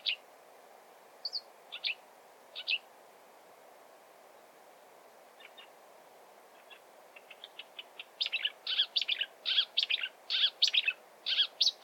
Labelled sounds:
Marsh Warbler (Acrocephalus palustris)
- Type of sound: song